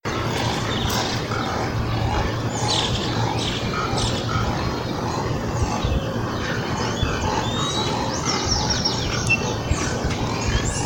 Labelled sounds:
Neotropic Cormorant (Nannopterum brasilianum)
- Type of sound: song
- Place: Costa del Este, near Panama City, Panama
- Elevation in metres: 0
- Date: 2020-04-12 07:04
- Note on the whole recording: Roosting in trees below our balcony